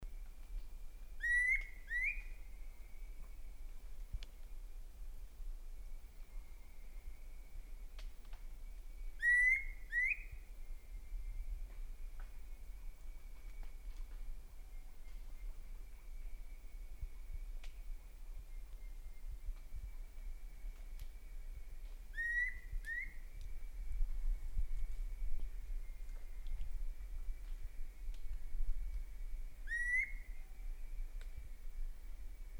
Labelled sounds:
Santa Marta Antpitta (Grallaria bangsi)
- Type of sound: song
- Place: Cebolletas, Sierra Nevada de Santa Marta, Ciénaga, Magdalena, Colombia
- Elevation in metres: 2450
- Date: 2015-12-14 14:30